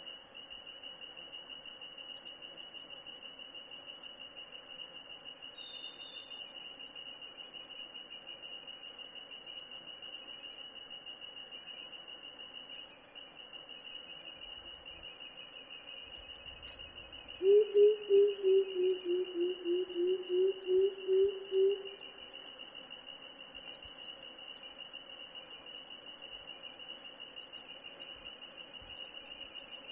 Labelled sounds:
Black-throated Coucal (Centropus leucogaster)
- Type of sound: song